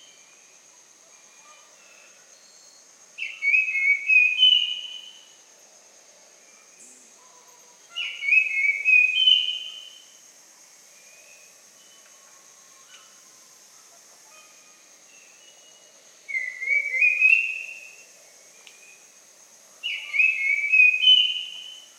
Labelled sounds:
Sulawesi Babbler (Pellorneum celebense)
- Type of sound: song